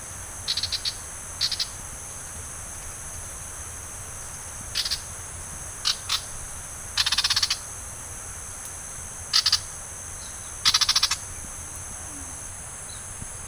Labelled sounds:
Bay Wren (Cantorchilus nigricapillus)